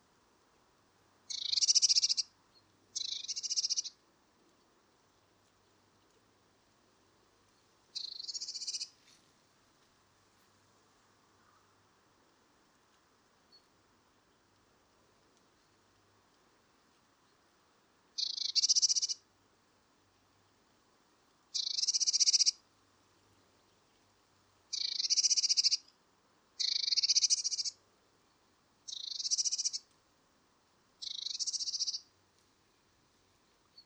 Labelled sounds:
Eurasian Blue Tit (Cyanistes caeruleus)
- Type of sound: call